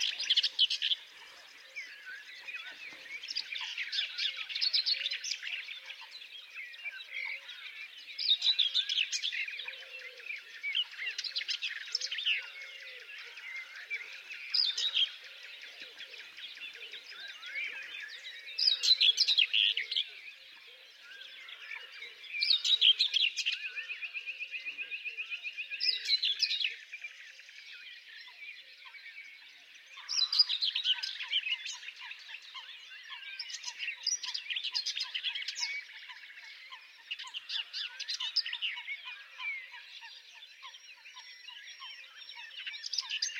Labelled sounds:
Common Whitethroat (Curruca communis)
- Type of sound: song